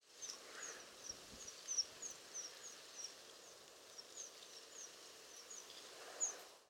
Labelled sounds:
Red Avadavat (Amandava amandava)
- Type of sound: flight call
- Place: Vegas del Alagón (near Galisteo), Cáceres, Extremadura, Spain
- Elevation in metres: 300
- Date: 2021-11-19 17:00